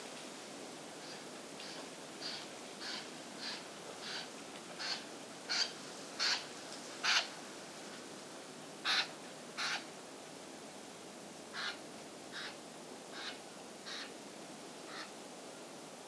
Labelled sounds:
Common Snipe (Gallinago gallinago)
- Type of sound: call, flight call, nocturnal flight call
- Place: Knott End-on-Sea, Fylde, Lancashire, England, United Kingdom
- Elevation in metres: 0
- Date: 2017-10-19 03:52